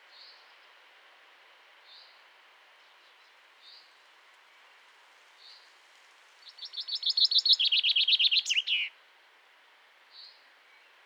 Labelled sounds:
Common Chaffinch (Fringilla coelebs)
- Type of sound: song